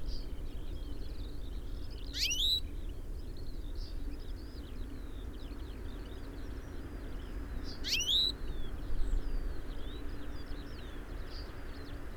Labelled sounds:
European Goldfinch (Carduelis carduelis)
- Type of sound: call